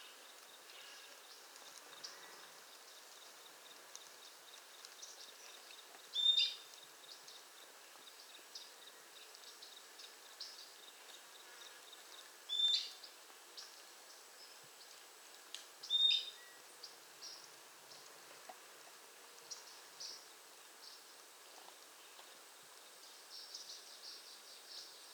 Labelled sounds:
Northern Beardless Tyrannulet (Camptostoma imberbe)
- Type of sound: call